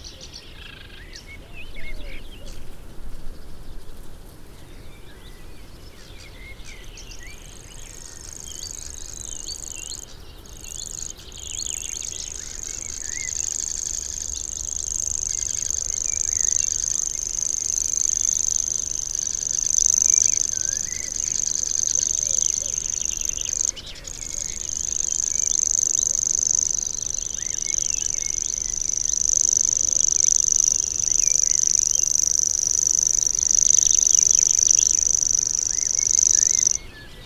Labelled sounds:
Common Grasshopper Warbler (Locustella naevia)
- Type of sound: song